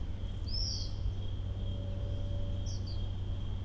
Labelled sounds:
Greenish Elaenia (Myiopagis viridicata)
- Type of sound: song
- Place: Parque Metropolitano, Panama City, Panama
- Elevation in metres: 100
- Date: 2017-04-17 10:13